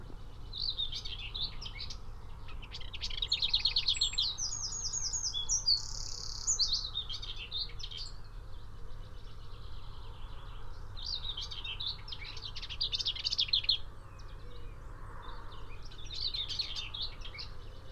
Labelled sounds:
Lesser Whitethroat (Curruca curruca)
- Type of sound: song
- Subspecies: curruca
- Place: Ryedale District (near Helperthorpe), North Yorkshire, England, United Kingdom
- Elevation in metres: 80
- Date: 2022-04-30 06:26